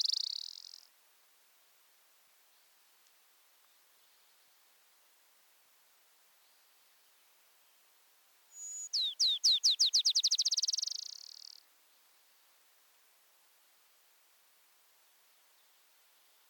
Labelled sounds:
Black-chinned Sparrow (Spizella atrogularis)
- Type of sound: song